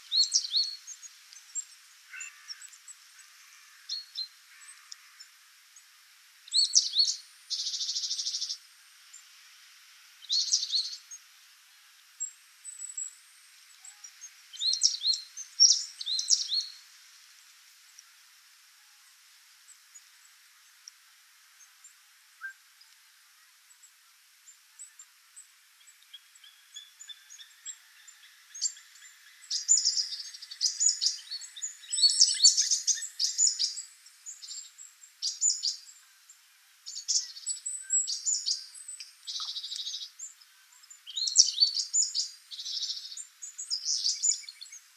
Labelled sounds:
Willow Tit (Poecile montanus)